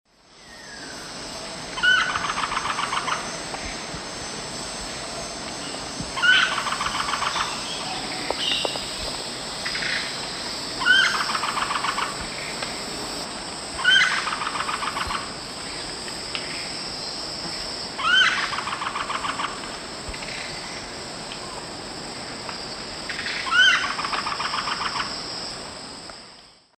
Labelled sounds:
Rufous-headed Woodpecker (Celeus spectabilis)
- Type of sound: call
- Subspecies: spectabilis
- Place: Orellana: river island at Añangu, Ecuador
- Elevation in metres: 220